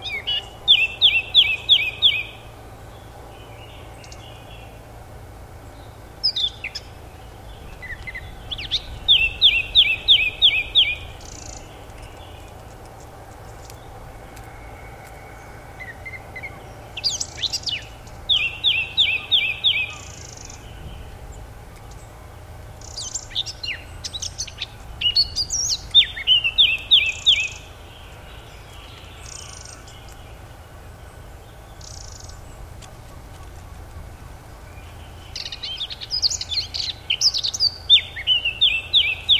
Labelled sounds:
Eurasian Blackcap (Sylvia atricapilla)
- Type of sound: song